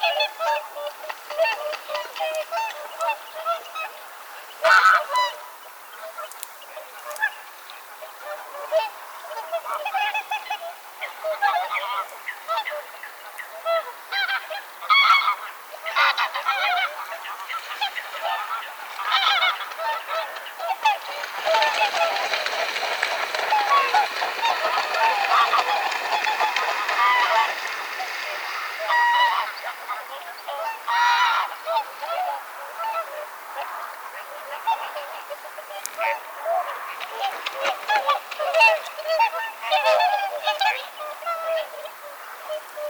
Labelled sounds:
Whooper Swan (Cygnus cygnus)